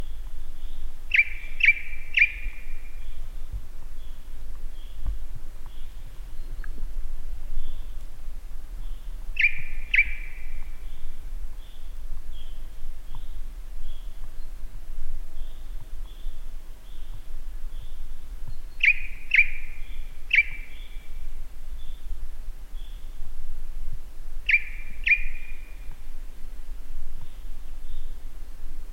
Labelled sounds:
Ring Ouzel (Turdus torquatus)
- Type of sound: song
- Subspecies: alpestris
- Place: Gmina Komańcza, sanocki, Województwo podkarpackie, Poland
- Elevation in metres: 650
- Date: 2018-04-27 15:20
- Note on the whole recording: on the top of dead fir